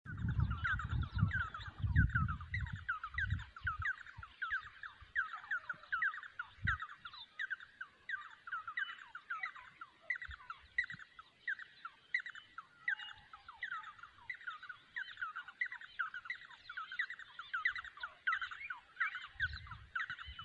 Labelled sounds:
Red-and-yellow Barbet (Trachyphonus erythrocephalus)
- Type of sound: duet
- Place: Kuku, Loitokitok, near kuku mix secondary school, Kenya
- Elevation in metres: 1500
- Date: 2020-08-13 8:57
- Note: on top of a tree